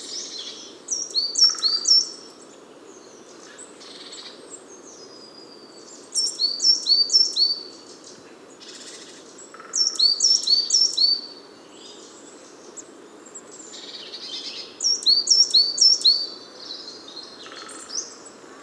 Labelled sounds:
Coal Tit (Periparus ater)